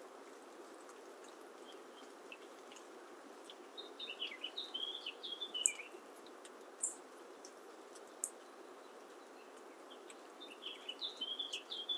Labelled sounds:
Eurasian Blackcap (Sylvia atricapilla)
- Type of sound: song